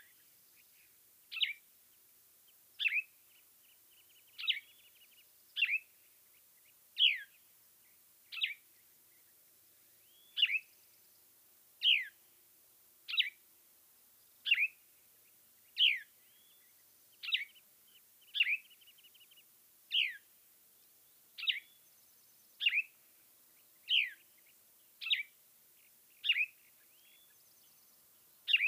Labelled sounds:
Grey Vireo (Vireo vicinior)
- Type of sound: song